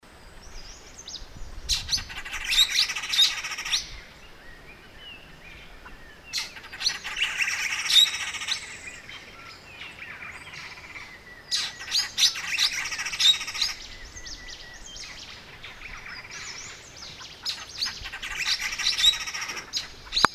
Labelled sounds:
Black-headed Saltator (Saltator atriceps)
- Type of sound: call, song
- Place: El Tizatillo, near Tegucigalpa, Honduras
- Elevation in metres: 1300
- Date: 2015-10-10 09:30